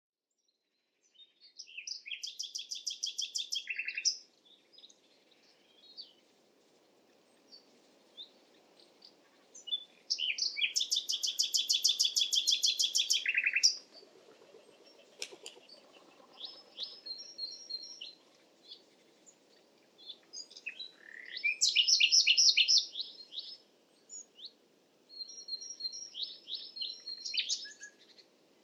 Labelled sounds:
Common Nightingale (Luscinia megarhynchos)
- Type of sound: song
- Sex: male
- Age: adult
- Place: Daviaud, les Grenouillères, France
- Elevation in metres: 0
- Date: 2023-04-24 09:13